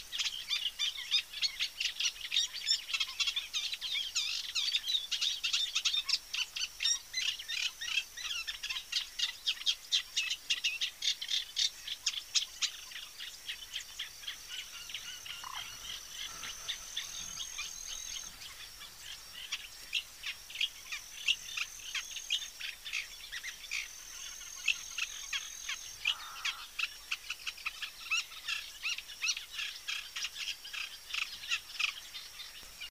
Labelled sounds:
African Reed Warbler (Acrocephalus baeticatus)
- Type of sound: song